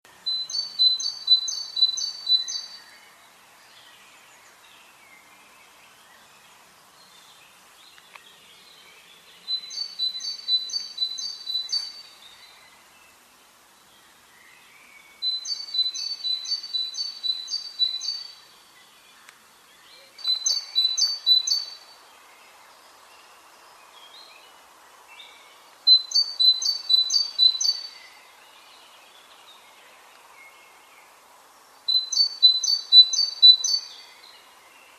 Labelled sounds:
Great Tit (Parus major)
- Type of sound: song
- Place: Königstuhl Heidelberg, Germany
- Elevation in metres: 350
- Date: 2018-05-31 07:00